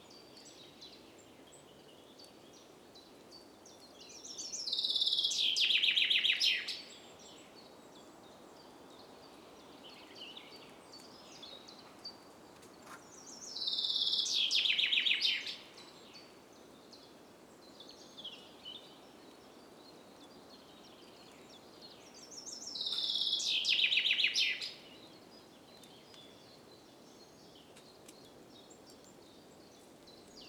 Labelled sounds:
Common Chaffinch (Fringilla coelebs)
- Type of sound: song